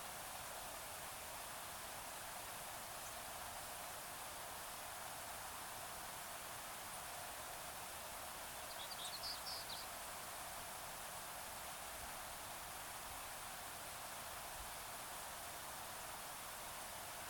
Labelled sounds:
Black-throated Grey Warbler (Setophaga nigrescens)
- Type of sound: song